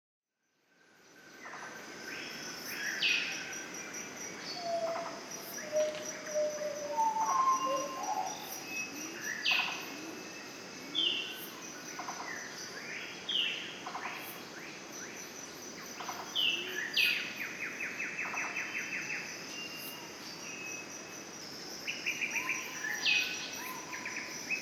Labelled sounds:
Hooded Butcherbird (Cracticus cassicus)
- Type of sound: song
- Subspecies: cassicus
- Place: Kota Waisai, Kabupaten Raja Ampat, Papua Barat, Indonesia
- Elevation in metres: 30
- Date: 2019-08-27 07:30